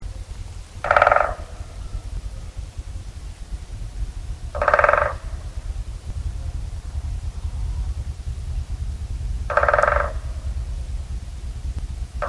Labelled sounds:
Great Spotted Woodpecker (Dendrocopos major)
- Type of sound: call, drumming
- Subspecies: pinetorum
- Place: Borovata gora, Strelcha, Pazardzhik Province, Bulgaria
- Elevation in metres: 480
- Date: 2015-03-19 14:39